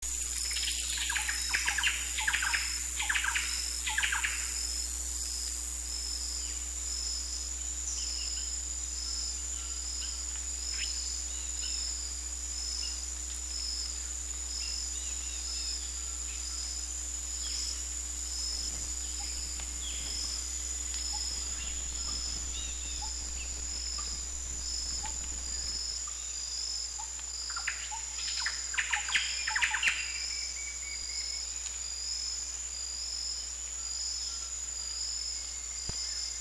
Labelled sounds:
Thrush-like Wren (Campylorhynchus turdinus)
- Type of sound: song
- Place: RPPN Sapucaia-Jueirana, Itacaré, Bahia, Brazil
- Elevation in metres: 120
- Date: 2009-03-21 05:45